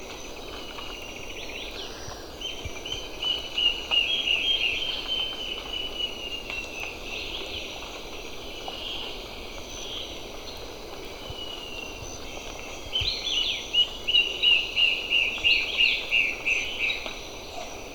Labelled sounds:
Yellow-browed Antbird (Hypocnemis hypoxantha)
- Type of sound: song
- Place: Moises trail, Sao Gabriel da Cachoeira, Amazonas, Brazil
- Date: 2006-07-23 06:30
- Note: ID certainty 100%. (Archiv. tape 393 side B track 9 seq. A)